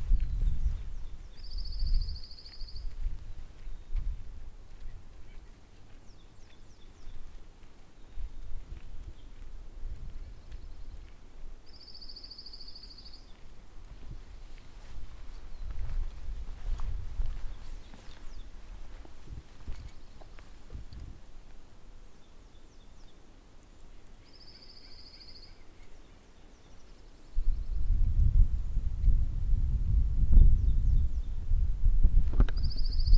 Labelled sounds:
Orange-crowned Warbler (Leiothlypis celata)
- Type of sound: song